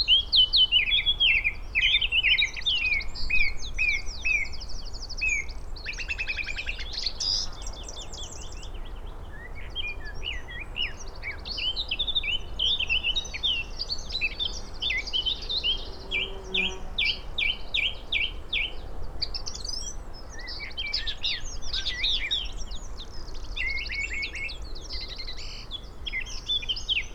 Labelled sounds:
Eurasian Blackcap (Sylvia atricapilla)
- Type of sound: song